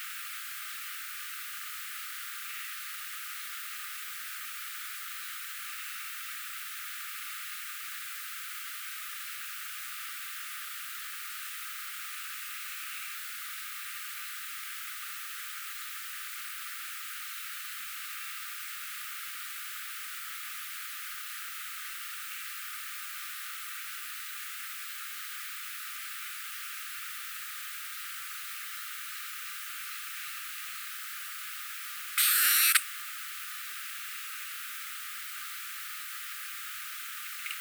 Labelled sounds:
Saint-Paul's Bright Bush-cricket (Poecilimon sanctipauli)